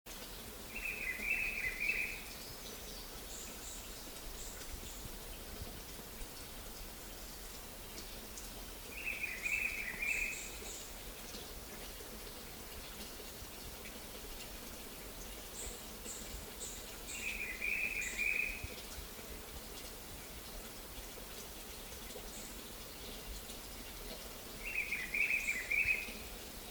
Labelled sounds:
Rufous-browed Peppershrike (Cyclarhis gujanensis)
- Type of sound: song
- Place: Atibaia, São Paulo, Brazil
- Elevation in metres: 800
- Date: 2014-08-08 11:00